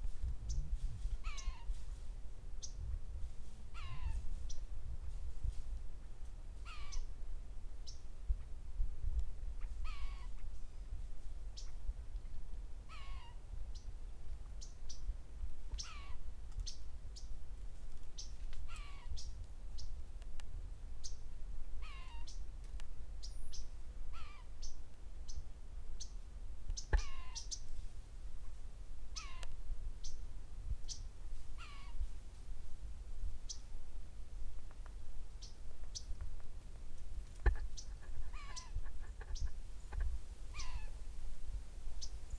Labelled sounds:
Red-naped Sapsucker (Sphyrapicus nuchalis)
- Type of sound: alarm call